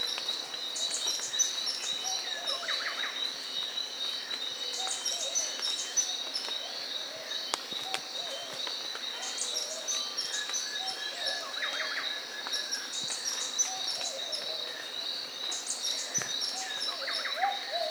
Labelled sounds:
Golden-tailed Sapphire (Chrysuronia oenone)
- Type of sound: song
- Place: Serranía Sadiri, Madidi NP, La Paz, Bolivia
- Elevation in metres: 800
- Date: 2017-11-07 07:30
- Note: Highpass 350 Hz